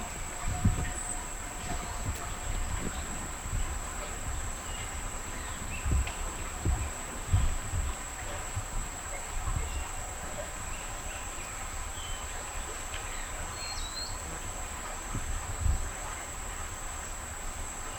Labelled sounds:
Forest Elaenia (Myiopagis gaimardii)